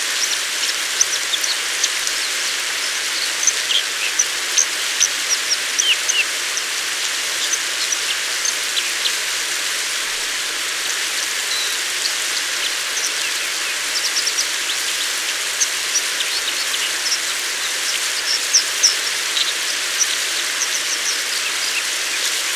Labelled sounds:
White-throated Dipper (Cinclus cinclus)